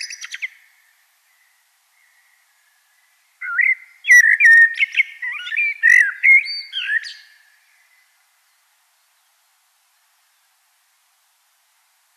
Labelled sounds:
Common Blackbird (Turdus merula)
- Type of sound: song